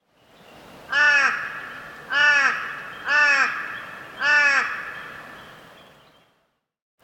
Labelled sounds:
Torresian Crow (Corvus orru)
- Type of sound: call
- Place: Litchfield Park, Northern Territory, Australia
- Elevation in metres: 80
- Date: 2012-09-13 07:00